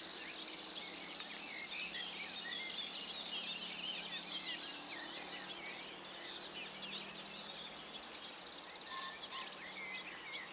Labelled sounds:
Savi's Warbler (Locustella luscinioides)